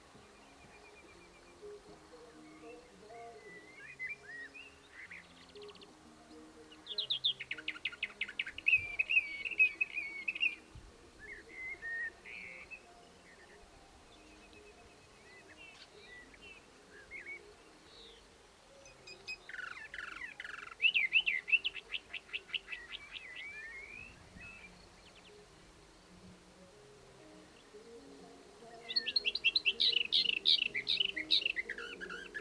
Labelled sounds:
Eastern Orphean Warbler (Curruca crassirostris)
- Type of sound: song